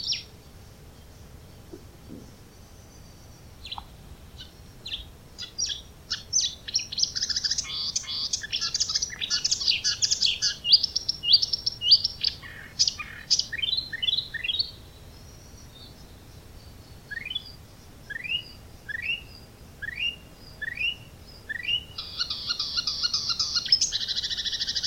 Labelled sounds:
Marsh Warbler (Acrocephalus palustris)
- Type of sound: song